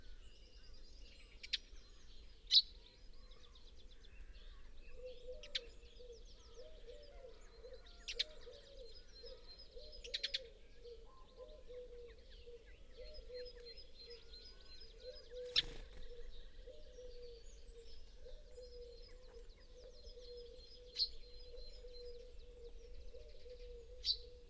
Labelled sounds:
Eurasian Tree Sparrow (Passer montanus)
- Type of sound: call
- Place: Ryedale District (near Helperthorpe), North Yorkshire, England, United Kingdom
- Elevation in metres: 80
- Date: 2015-06-12 04:29